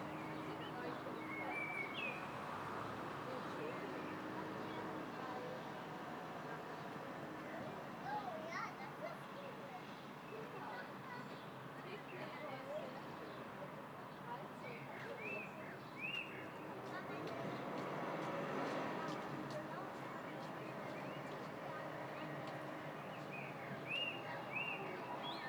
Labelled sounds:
Common Blackbird (Turdus merula)
- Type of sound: song